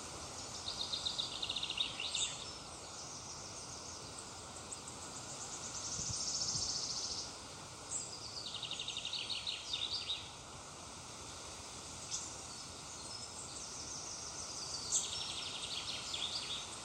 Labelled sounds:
Wood Warbler (Phylloscopus sibilatrix)
- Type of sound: song